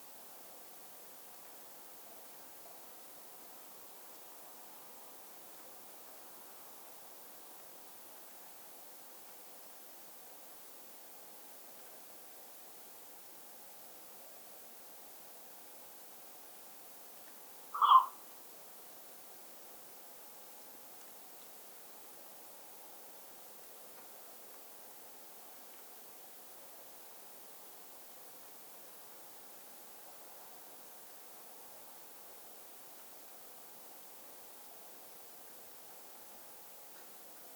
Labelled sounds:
Eurasian Bittern (Botaurus stellaris)
- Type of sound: flight call